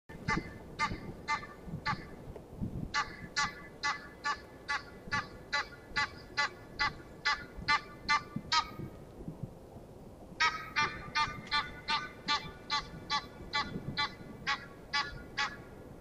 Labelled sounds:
Egyptian Goose (Alopochen aegyptiaca)
- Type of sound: call
- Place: Dahme-Spreewald (near Heidesee), Brandenburg, Germany
- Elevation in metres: 40
- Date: 2018-02-12 08:02